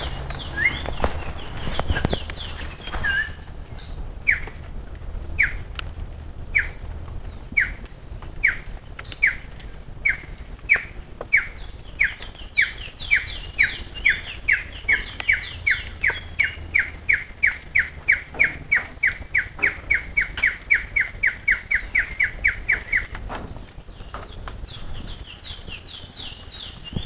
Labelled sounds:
Black-striped Sparrow (Arremonops conirostris)
- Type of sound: song
- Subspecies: striaticeps
- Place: Reserva Natural Maquenque, Costa Rica
- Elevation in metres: 50
- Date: 2023-08-18 07:30